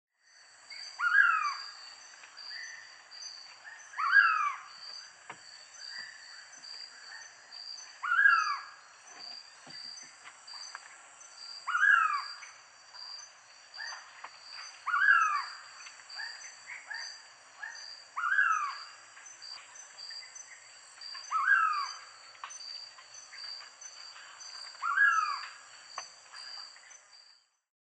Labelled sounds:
Blue-headed Pitta (Hydrornis baudii)